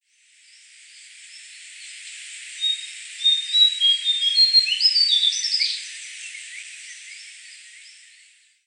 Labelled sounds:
Lesser Shortwing (Brachypteryx leucophris)
- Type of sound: song
- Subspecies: leucophris
- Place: Kutapanjang, Kabupaten Gayo Lues, Aceh, Indonesia
- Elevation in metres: 2020
- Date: 2017-04-22 07:40
- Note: Recording equipment: Marantz PMD-661 mkIII / Sennheiser ME 67 Recording modified with Audacity 2.2.0: - normalized (-1.0 dB) - high pass filter (2000 Hz / rolloff 48 dB) - low pass filter (6500 Hz / rolloff 36 dB) - fade in /fade out